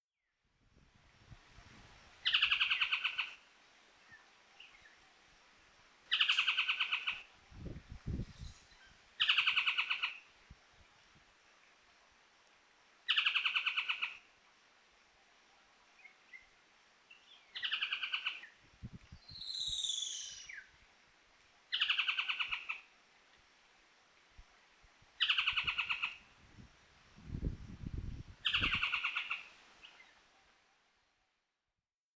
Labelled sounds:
Chiriqui Foliage-gleaner (Automolus exsertus)
- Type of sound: song
- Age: adult
- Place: Esquipulas, Quepos. Puntarenas, Costa Rica
- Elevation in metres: 260
- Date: 2020-04-09 09:00